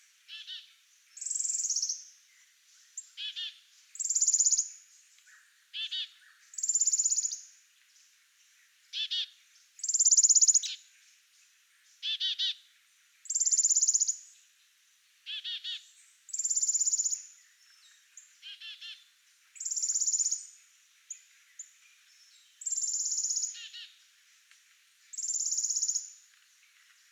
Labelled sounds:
Palawan Tit (Pardaliparus amabilis)
- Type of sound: call
- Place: Forest near Sabang, Puerto Princesa, Palawan, MIMAROPA, Philippines
- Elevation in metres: 90
- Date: 2016-05-10 14:30